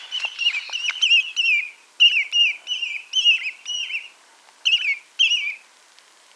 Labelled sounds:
Common Redshank (Tringa totanus)
- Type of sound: flight call
- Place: Saint-Quentin-en-Tourmont, Somme, Picardy, France
- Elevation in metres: 10
- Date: 2019-01-01 09:00